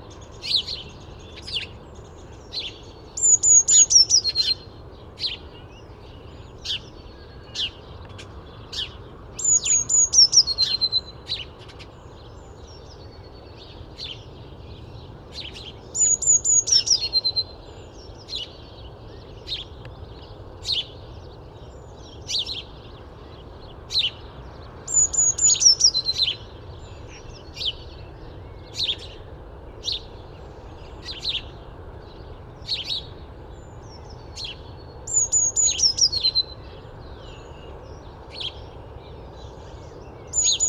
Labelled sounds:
Eurasian Blue Tit (Cyanistes caeruleus)
- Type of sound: song